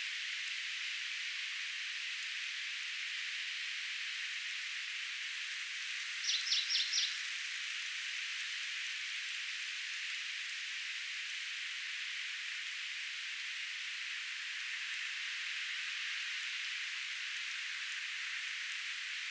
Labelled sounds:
Dusky Warbler (Phylloscopus fuscatus)
- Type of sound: song